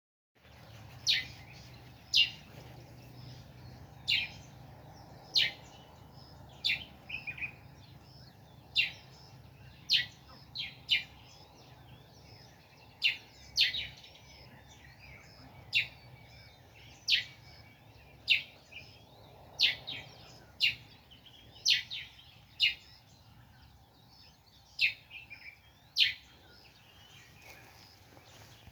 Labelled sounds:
Northern Grey-headed Sparrow (Passer griseus)
- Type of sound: dawn song
- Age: adult
- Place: kikatiti, Meru, Arusha Region, Tanzania
- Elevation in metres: 1100
- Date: 2021-01-09 07:00